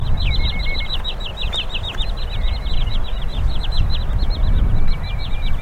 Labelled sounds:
Wood Sandpiper (Tringa glareola)
- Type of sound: call
- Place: Häädemeeste, Pärnu maakond, Estonia
- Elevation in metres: 0
- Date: 2016-05-05 15:30